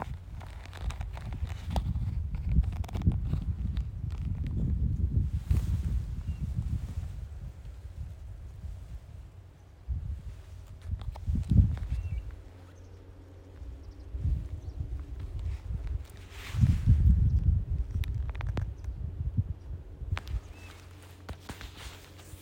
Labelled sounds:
European Golden Plover (Pluvialis apricaria)
- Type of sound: flight call
- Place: Skanör-Falsterbo, Vellinge Municipality, Skåne län, Sweden
- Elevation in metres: 0
- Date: 2023-09-13 06:56
- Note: Reminds me of Pacific golden plover! Watch out!